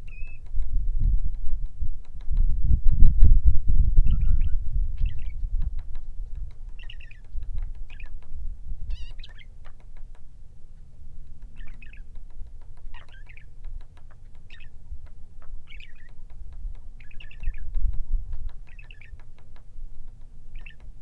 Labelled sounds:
Loggerhead Shrike (Lanius ludovicianus)
- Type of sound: song